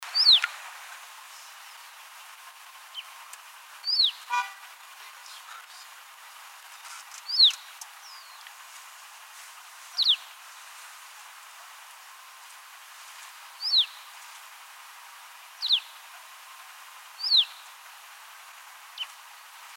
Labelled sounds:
Long-billed Pipit (Anthus similis)
- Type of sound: song
- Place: Aseer Province, Saudi Arabia
- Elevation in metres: 1600
- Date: 2014-01-24 11:30